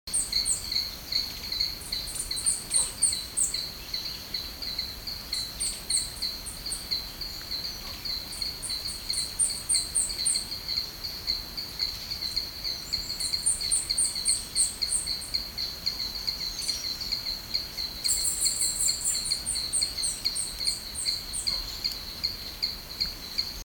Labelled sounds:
Grey-crowned Tetraka (Xanthomixis cinereiceps)
- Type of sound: call
- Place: Vohiparara Section, Ranomafana National Park, Madagascar
- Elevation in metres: 1100
- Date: 2021-01-14 08:00